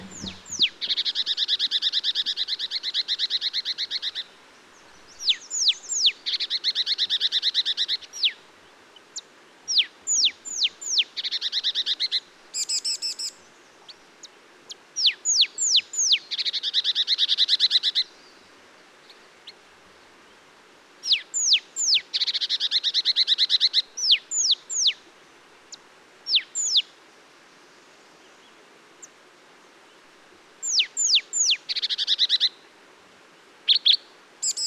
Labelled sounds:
Yellow-cheeked Tit (Machlolophus spilonotus)
- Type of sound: alarm call
- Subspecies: rex
- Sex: male
- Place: Wuyi Shan, China
- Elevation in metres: 1700
- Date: 2011-04-10 15:00